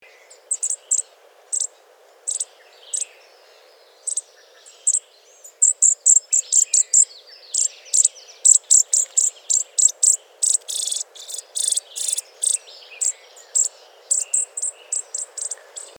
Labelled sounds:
Chipping Sparrow (Spizella passerina)
- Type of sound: begging call
- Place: near Rocksprings, Edwards Co., Texas, United States
- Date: 2009-05-29 16:20